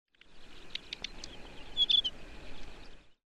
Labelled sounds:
Desert Wheatear (Oenanthe deserti)
- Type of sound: call, song
- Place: Dhofar Governorate, Oman
- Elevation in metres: 260
- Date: 2023-01-29 09:30